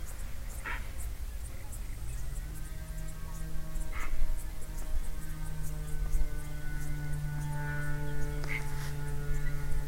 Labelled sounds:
Purple Heron (Ardea purpurea)
- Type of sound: flight call
- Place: Povljana, Općina Povljana, Zadar County, Croatia
- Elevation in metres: 0
- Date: 2014-07-09 18:00
- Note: one flushed from reedbed, microlight noise